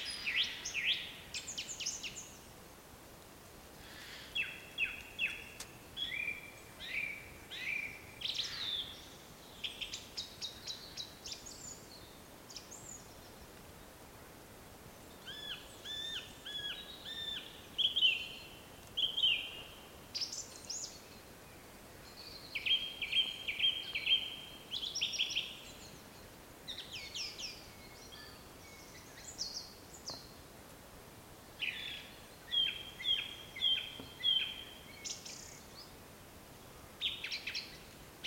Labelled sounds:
Song Thrush (Turdus philomelos)
- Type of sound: song